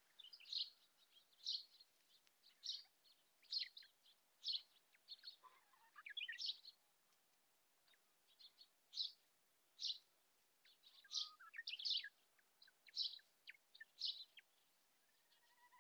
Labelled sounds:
Manchurian Bush Warbler (Horornis canturians)
- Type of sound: song